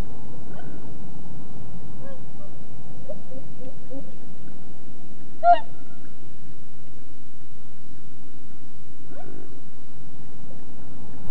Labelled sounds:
Whooper Swan (Cygnus cygnus)
- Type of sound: call